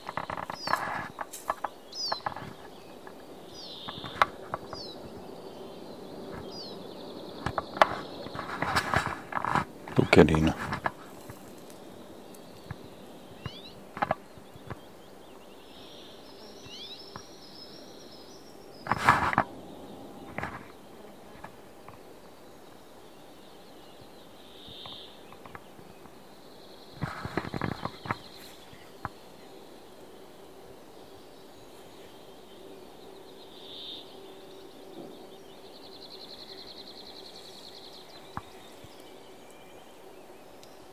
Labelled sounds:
Eurasian Siskin (Spinus spinus)
- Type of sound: flight call
- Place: Labitnangi, Priuralskiy rayon, Yamalo-Nenetskiy, Russian Federation
- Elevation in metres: 10
- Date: 2015-06-03 08:30